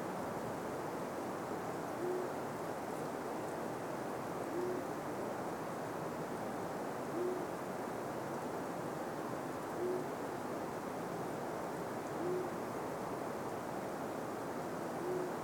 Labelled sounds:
Long-eared Owl (Asio otus)
- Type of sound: song